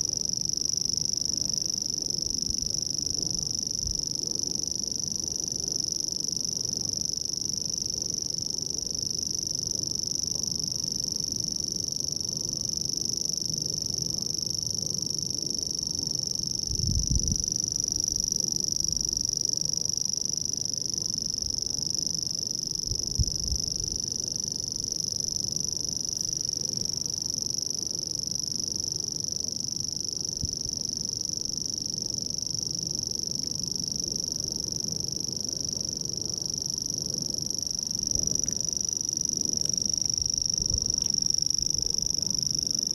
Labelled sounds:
Common Grasshopper Warbler (Locustella naevia)
- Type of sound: song